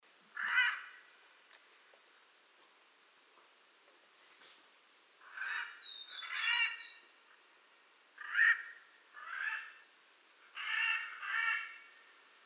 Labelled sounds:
Military Macaw (Ara militaris)
- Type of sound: call
- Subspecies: mexicanus
- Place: Rancho Santa Barbara, Sonora, Mexico
- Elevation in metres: 1100
- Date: 2016-03-22 10:48
- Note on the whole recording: pair in flight, probably same birds as prior recording; Arroyo Santa Barbara; formerly A. m. sheffleri (van Rossem from very close to this locale)